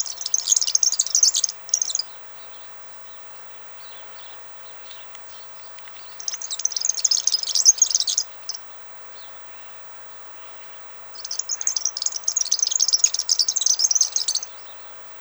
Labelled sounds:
Common Grasshopper Warbler (Locustella naevia)
- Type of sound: song